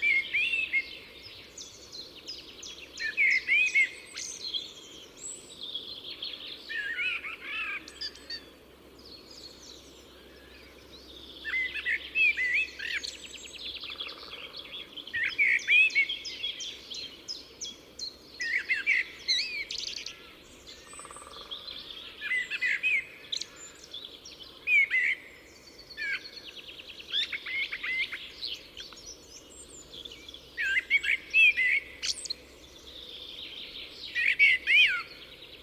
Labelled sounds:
Common Blackbird (Turdus merula)